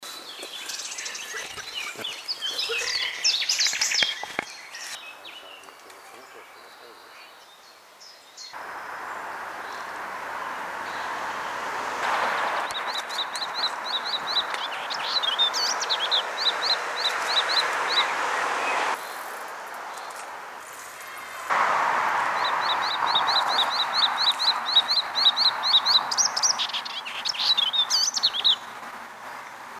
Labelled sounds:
Melodious Warbler (Hippolais polyglotta)
- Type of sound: call, song
- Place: Castricum, Castricum, Noord-Holland, Netherlands
- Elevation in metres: 0
- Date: 2017-06-03 20:16
- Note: Terrible recording of a bird that tended to sing only when cars would pass by. So, heavily edited, to cut out all the car noise